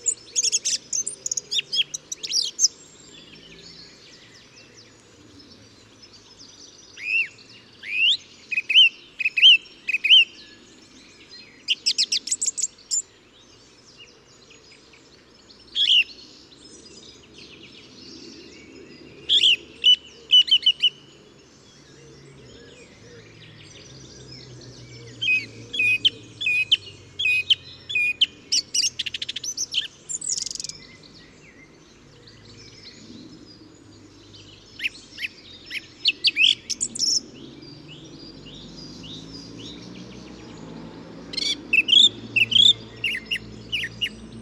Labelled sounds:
Song Thrush (Turdus philomelos)
- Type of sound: song